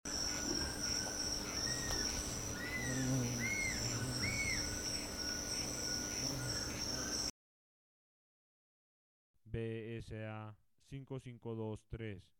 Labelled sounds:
Bronzy Jacamar (Galbula leucogastra)
- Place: PNN Chiribiquete, cunaré- Amú, Colombia
- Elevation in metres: 350
- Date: 2001-01-02